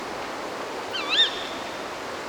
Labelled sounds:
Tawny Owl (Strix aluco)
- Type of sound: call
- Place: Montmorillon, Vienne, Nouvelle-Aquitaine, France
- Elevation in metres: 100
- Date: 2021-04-05 21:05